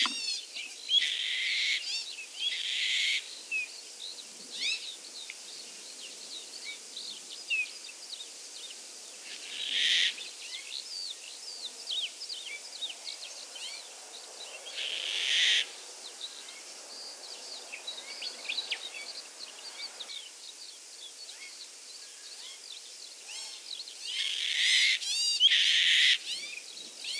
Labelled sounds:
Black-shouldered Kite (Elanus axillaris)
- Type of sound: alarm call
- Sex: female, male
- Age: adult
- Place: Gifford Hill, The Rural City of Murray Bridge, South Australia, Australia
- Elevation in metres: 30
- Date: 2022-10-02 09:55
- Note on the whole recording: The recording was taken along a rural road with some intermittent vehicular noise and a persistent mild breeze. The target species ,a pair of adult black-shouldered kite were both perched on a high voltage power pylon horizontal support about 45 meters above ground on a hill side approx 35 meters from the recorder. The kites were being swooped by an inquisitive adult Nankeen Kestrel Falco cenchroides. The kites would utter a "sssht" call every time the Nankeen Kestrel would swoop. The adult male black-shouldered kite would also intermittently utter a higher pitched "whistle"call (45-50 seconds along the tract timeline) Habitat: country side with open farmlands and scattered low grassy hillsides. The dominant begging call in the rear ground is that of a juvenile Australian Magpie begging for food from its parent bird. The melodious softer background song is that of a displaying Eurasian Skylark. EDITS: Highpass filter 300hrz to 12db. Normalize -3db. Sections of severe traffic noise has been deleted. GPS: -35.072,139.118